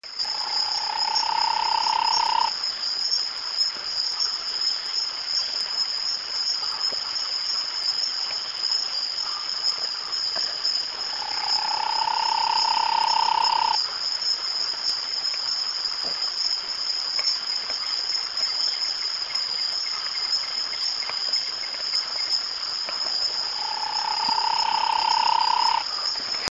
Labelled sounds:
White-breasted Tapaculo (Eleoscytalopus indigoticus)
- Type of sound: song
- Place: Sitio Veravinha, Juquitiba, São Paulo, Brazil
- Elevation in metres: 575
- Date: 2009-09-20 18:10
- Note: After the two event above, emitted characteristic sound